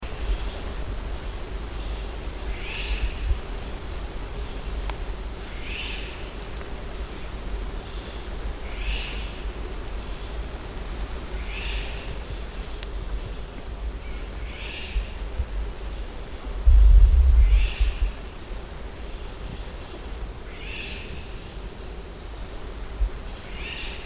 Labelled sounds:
Eurasian Golden Oriole (Oriolus oriolus)
- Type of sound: call
- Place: Gmina Białowieża, hajnowski, podlaskie, Poland
- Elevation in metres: 180
- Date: 2019-07-11 20:00
- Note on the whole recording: Repetitive "cat-like" call at 0:02, 0:05, 0:08 and so on